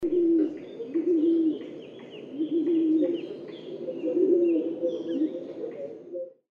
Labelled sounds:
Nilgiri Wood Pigeon (Columba elphinstonii)
- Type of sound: song
- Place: Deshadan Mountain Resort, Munnar, Idukki County, Kerala, India
- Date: 2017-04-15 16:30